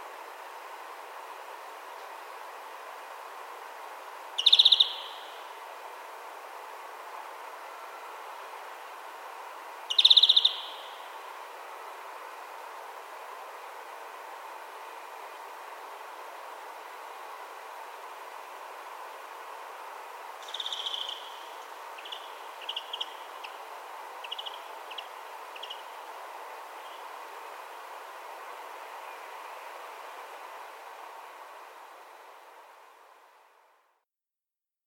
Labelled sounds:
European Greenfinch (Chloris chloris)
- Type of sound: call